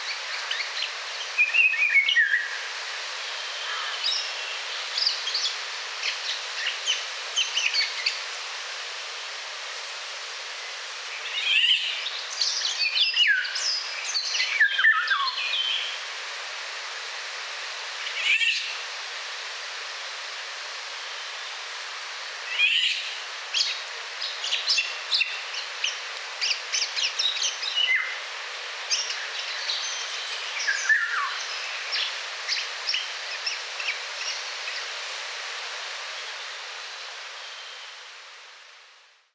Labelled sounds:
Eurasian Golden Oriole (Oriolus oriolus)